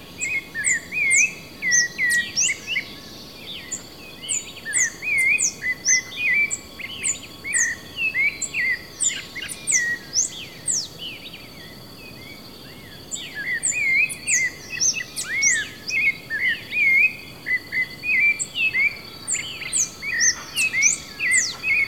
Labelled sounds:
Rufous-bellied Thrush (Turdus rufiventris)
- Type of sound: song